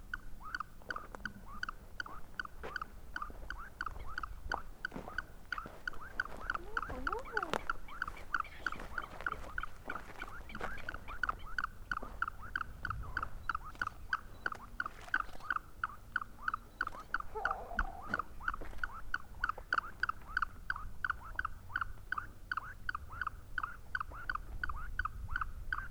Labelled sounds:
Andean Goose (Chloephaga melanoptera)
- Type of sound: alarm call